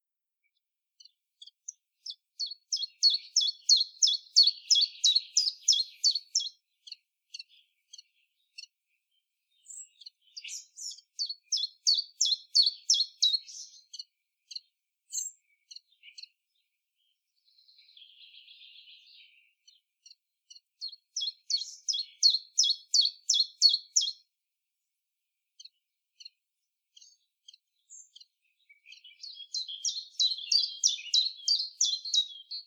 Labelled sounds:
Common Chiffchaff (Phylloscopus collybita)
- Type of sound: song
- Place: Recklinghausen, Ruhrgebiet, Nordrhein-Westfalen, Germany
- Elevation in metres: 50
- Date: 2015-05-01 14:45